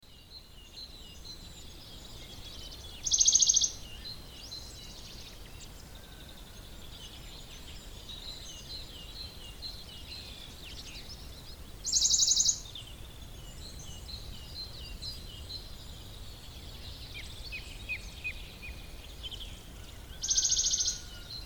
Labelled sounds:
Western Bonelli's Warbler (Phylloscopus bonelli)
- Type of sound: song
- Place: Forêt de Champfromier, Ain, France
- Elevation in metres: 1200
- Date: 2012-05-12 06:30